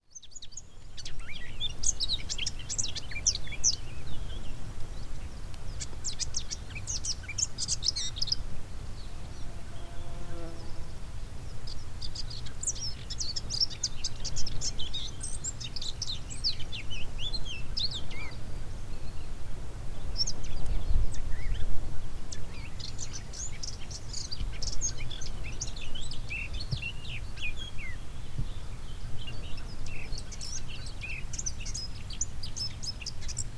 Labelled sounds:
Eurasian Blackcap (Sylvia atricapilla)
- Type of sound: song
- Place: San Marco dei Cavoti, Benevento, Campania, Italy
- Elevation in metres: 700
- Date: 2015-04-15 10:00